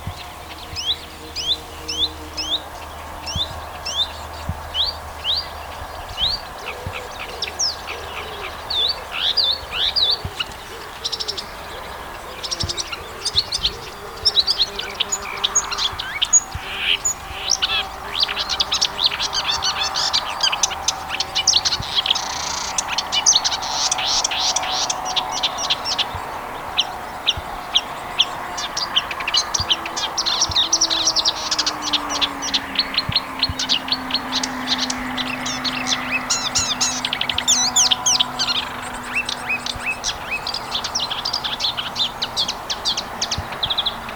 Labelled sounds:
Marsh Warbler (Acrocephalus palustris)
- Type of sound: song